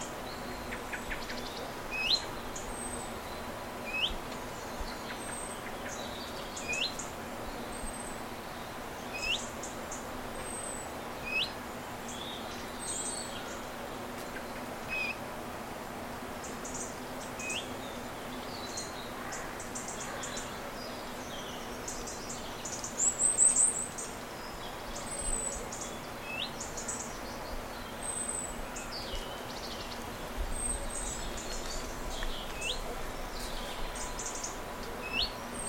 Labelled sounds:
Willow Warbler (Phylloscopus trochilus)
- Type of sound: call